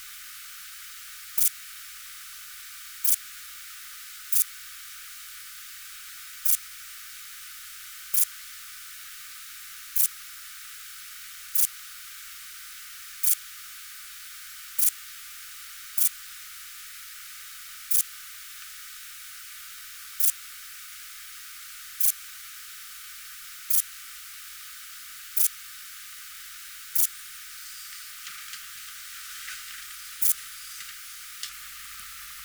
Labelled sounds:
Maquis Bush-cricket (Rhacocleis silvestrii)
- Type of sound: calling song